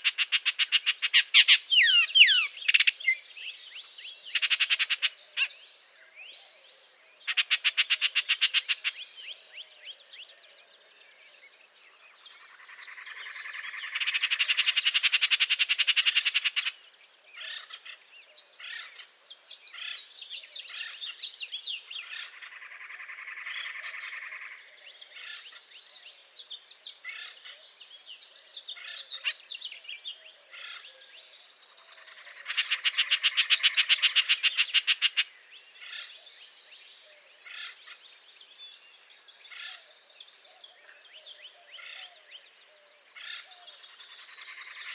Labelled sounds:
Bullock's Oriole (Icterus bullockii)